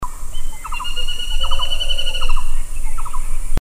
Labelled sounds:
Rufous Woodpecker (Micropternus brachyurus)
- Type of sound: call
- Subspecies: phaioceps
- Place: Digboi Oilfields, Assam, India
- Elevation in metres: 220
- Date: 2011-04-09 06:55
- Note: Bird was seen calling whilst taping